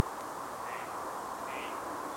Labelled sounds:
Mallard (Anas platyrhynchos)
- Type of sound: flight call
- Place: Maarn, Utrechtse Heuvelrug, Utrecht, Netherlands
- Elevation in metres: 10
- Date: 2018-03-19 20:00